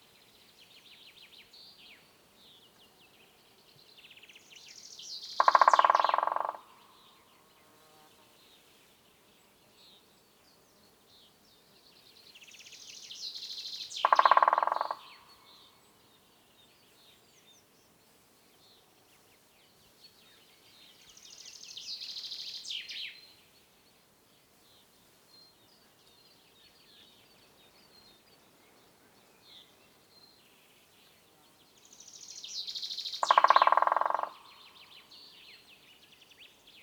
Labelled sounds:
Great Spotted Woodpecker (Dendrocopos major)
- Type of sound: drumming